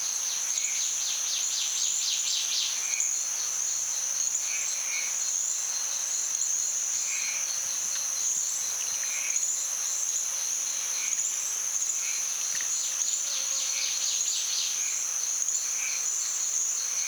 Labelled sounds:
Dark Batis (Batis crypta)
- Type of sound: song